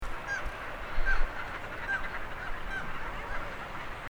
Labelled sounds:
Black-legged Kittiwake (Rissa tridactyla)
- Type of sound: call
- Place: Virkie, Shetland Islands, Scotland, United Kingdom
- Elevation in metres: 50
- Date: 2020-05-17 20:30